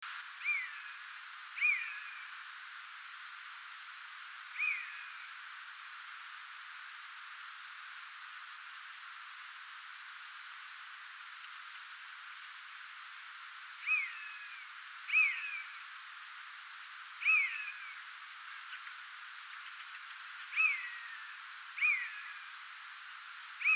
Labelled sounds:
Eurasian Jay (Garrulus glandarius)
- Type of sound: call
- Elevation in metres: 500
- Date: 2016-10-24 12:30
- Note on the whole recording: "buzzard call & Rätschen" -- in mixed forest - sound was trapped